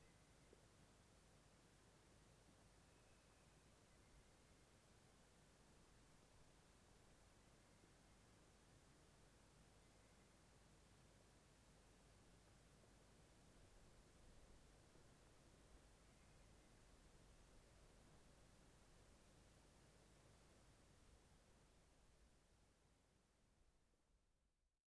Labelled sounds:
Eurasian Whimbrel (Numenius phaeopus)
- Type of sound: nocturnal flight call